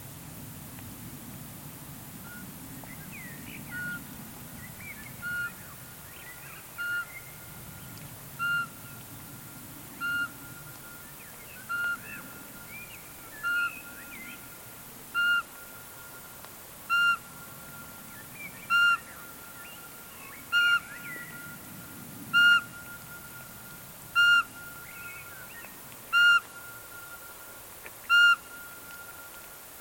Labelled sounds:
Eurasian Pygmy Owl (Glaucidium passerinum)
- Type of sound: song
- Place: Florarna, Tierp, Uppsala län, Sweden
- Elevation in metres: 40
- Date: 2019-03-19 18:00
- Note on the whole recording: SNR 35dB(ISO/ITU)